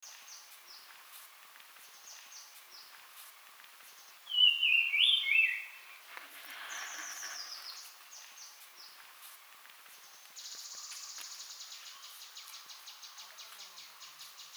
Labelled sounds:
Brown-cheeked Fulvetta (Alcippe poioicephala)
- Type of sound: call
- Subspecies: poioicephala
- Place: Kanthalloor, Idukki, Kerala, India
- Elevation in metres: 2100
- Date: 2018-02-06 07:30
- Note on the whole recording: Several calls recorded from bird about 4 meters distant